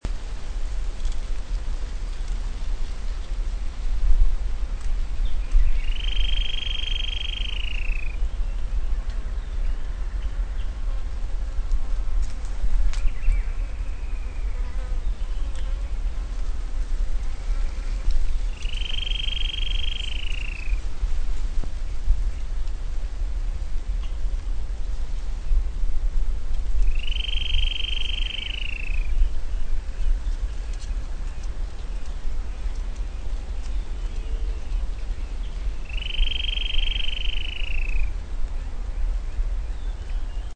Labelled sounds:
Caatinga Antwren (Herpsilochmus sellowi)
- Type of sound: song
- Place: Left bank Tocantins river, Porto Nacional - TO, Brazil
- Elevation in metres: 266
- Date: 2012-09-25 07:10
- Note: Recorded in white land forest (carrasco)